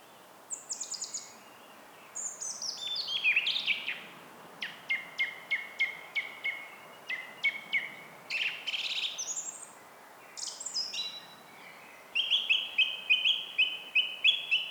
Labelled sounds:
Song Thrush (Turdus philomelos)
- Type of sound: song